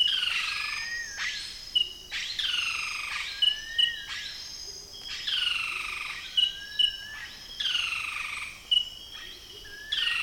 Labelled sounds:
Olive-backed Foliage-gleaner (Automolus infuscatus)